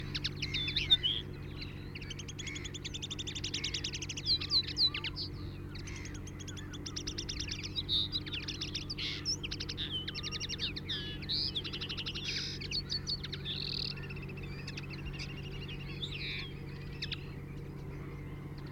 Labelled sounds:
Common Linnet (Linaria cannabina)
- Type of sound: call, song
- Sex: female, male
- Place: Suffolk Coastal District, Suffolk, England, United Kingdom
- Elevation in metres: 0
- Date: 2004-04-29 05:34
- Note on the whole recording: Linnet song and calls ... RSPB Havergate Island ... not filtered ... parabolic ... linnet nesting colony in gorse bushes on shingle bank ... time edited ... noise from passing boat